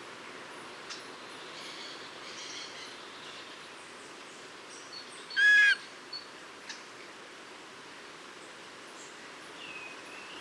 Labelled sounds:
Swainson's Flycatcher (Myiarchus swainsoni)